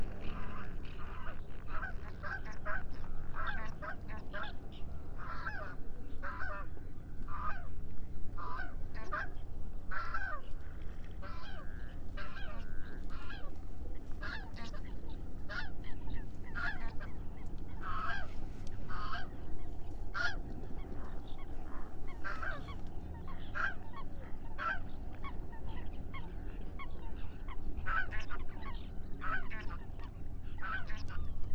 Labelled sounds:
Swan Goose (Anser cygnoides)
- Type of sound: flight call
- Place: Högönö-Taranaiin-Hüree, Rashaant, Bulgan, Mongolia
- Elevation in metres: 1300
- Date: 2023-06-01 16:45